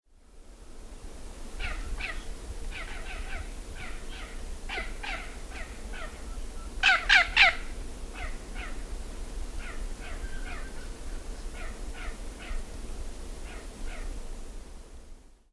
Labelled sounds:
Scaly-naped Amazon (Amazona mercenarius)
- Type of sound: flight call
- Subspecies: canipalliata
- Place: Esmeraldas: Cayapachupa, Cordillera de Toisán, Cotacachi-Cayapas Ecological Reserve, Ecuador
- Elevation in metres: 3300